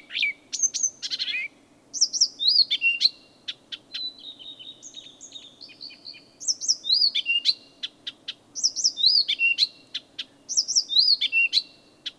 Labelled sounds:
Blyth's Reed Warbler (Acrocephalus dumetorum)